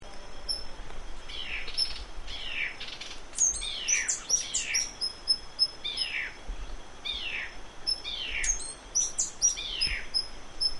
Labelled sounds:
Golden-tailed Sapphire (Chrysuronia oenone)
- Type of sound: song
- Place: Manu Learning Center, Madre de Dios, Peru
- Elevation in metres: 500
- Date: 2011-06-06 06:23
- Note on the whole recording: typical, natural song from a bird perched on branch tip in the open along a small creek drainage